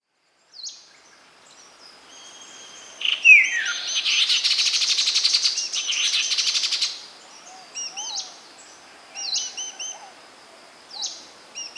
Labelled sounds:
Chestnut-capped Babbler (Timalia pileata)
- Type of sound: call, song
- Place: Unmarked Fire Trail, Sakaerat Environmental Research Station, Thailand
- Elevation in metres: 320
- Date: 2014-07-02 18:00
- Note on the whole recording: Did not notice the Brown Prinia in the background before processing this recording